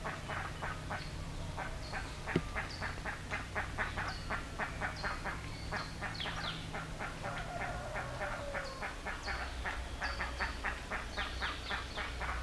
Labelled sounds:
Andean Guan (Penelope montagnii)
- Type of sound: call